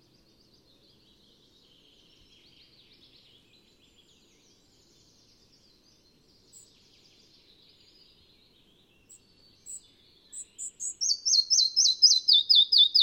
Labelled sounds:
Red-breasted Flycatcher (Ficedula parva)
- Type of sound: song